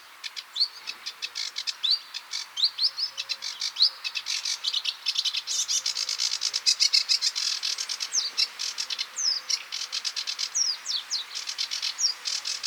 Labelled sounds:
Sedge Warbler (Acrocephalus schoenobaenus)
- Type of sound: song